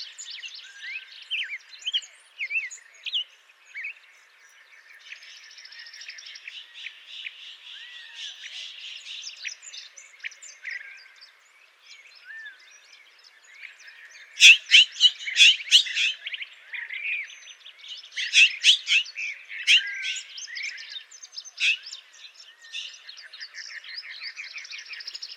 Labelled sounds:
Black-headed Grosbeak (Pheucticus melanocephalus)
- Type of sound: song